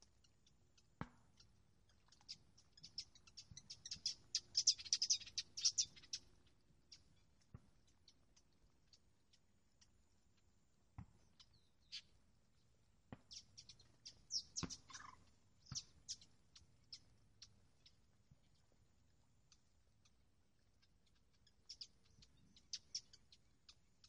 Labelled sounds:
Black-headed Weaver (Ploceus melanocephalus)